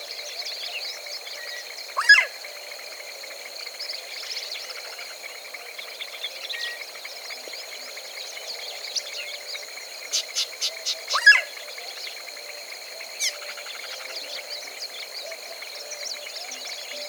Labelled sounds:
Elegant Quail (Callipepla douglasii)
- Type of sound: song
- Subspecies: douglasii
- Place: Privanzas Los Mochis Ahome, Sinaloa, Mexico
- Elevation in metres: 10
- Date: 2020-06-26 06:00